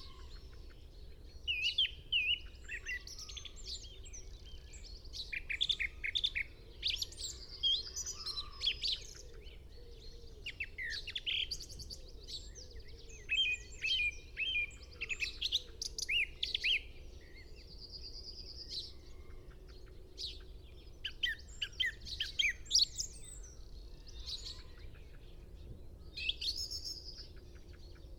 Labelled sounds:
Song Thrush (Turdus philomelos)
- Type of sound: song